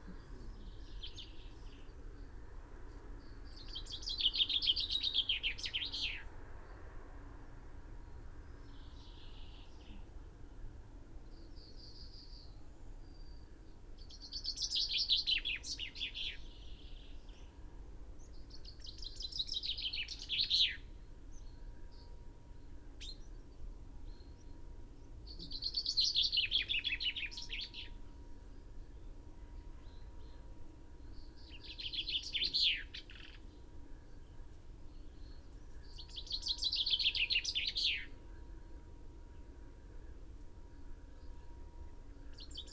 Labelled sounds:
Common Chaffinch (Fringilla coelebs)